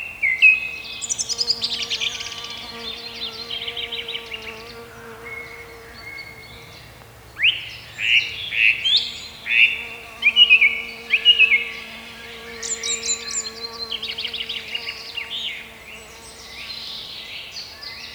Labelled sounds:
Song Thrush (Turdus philomelos)
- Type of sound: song